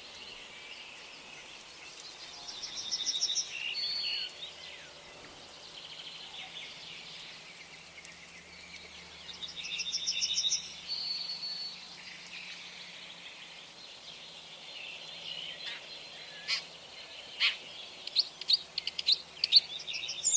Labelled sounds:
Red-backed Shrike (Lanius collurio)